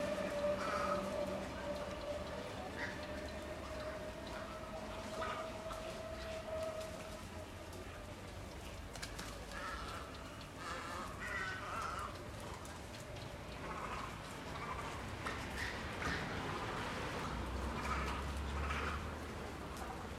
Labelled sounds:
Little Egret (Egretta garzetta)
- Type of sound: call, quiet song
- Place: Dali, Yunnan, China
- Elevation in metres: 2000
- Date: 2022-04-16 19:20